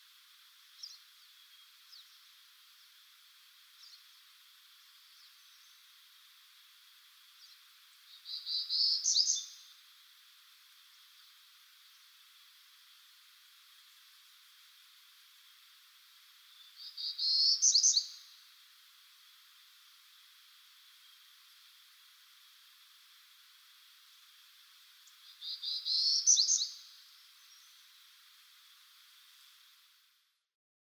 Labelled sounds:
Townsend's Warbler (Setophaga townsendi)
- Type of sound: song